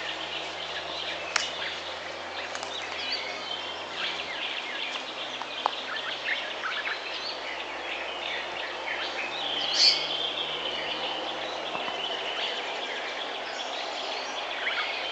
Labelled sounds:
African Paradise Flycatcher (Terpsiphone viridis)
- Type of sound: call